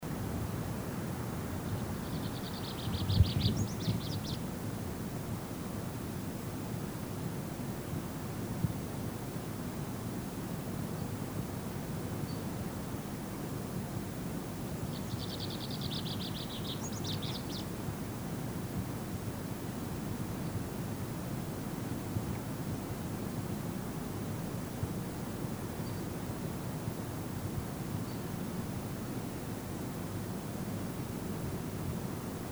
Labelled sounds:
Greenish Yellow Finch (Sicalis olivascens)
- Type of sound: song
- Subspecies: olivascens
- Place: Cochabamba: Cerro Kheñwa Sandora, Bolivia
- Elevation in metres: 3700
- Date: 1987-04-13
- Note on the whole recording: Ref. tape 4A 123-124